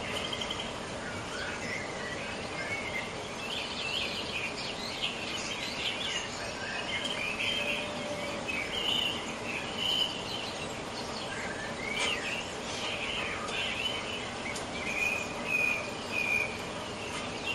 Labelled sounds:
Song Thrush (Turdus philomelos)
- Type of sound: song